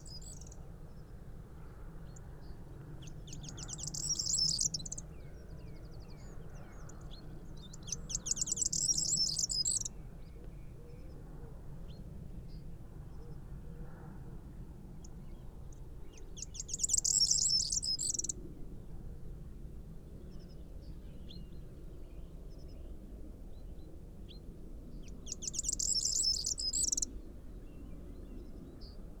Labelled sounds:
Corn Bunting (Emberiza calandra)
- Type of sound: song